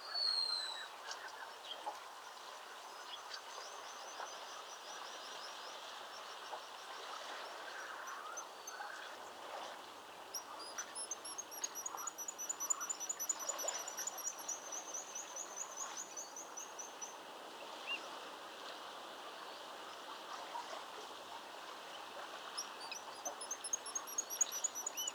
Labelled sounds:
Black Guillemot (Cepphus grylle)